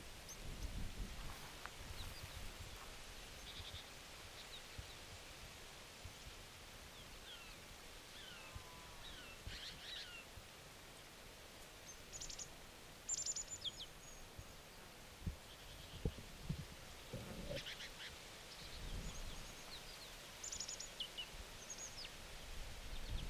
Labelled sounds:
Great Tit (Parus major)
- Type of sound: call